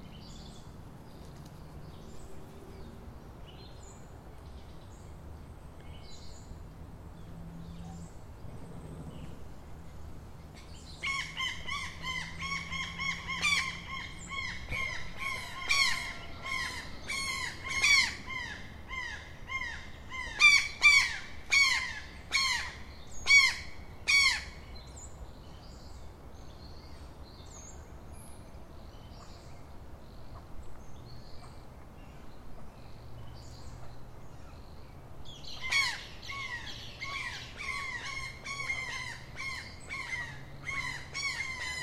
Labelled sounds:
Brown Jay (Psilorhinus morio)
- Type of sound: call